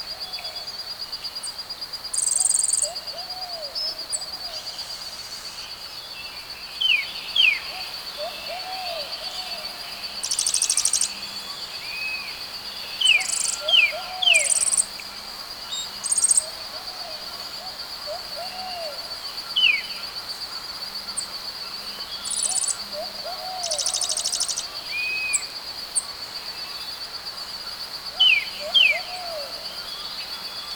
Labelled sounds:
Yellow-faced Grassquit (Tiaris olivaceus)
- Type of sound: song